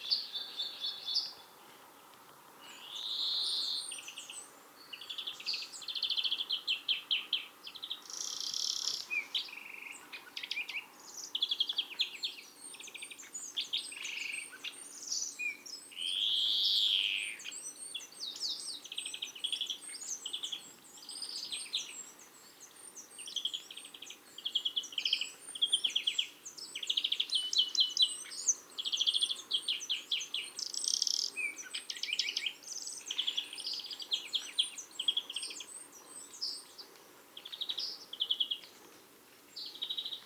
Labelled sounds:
European Greenfinch (Chloris chloris)
- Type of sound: song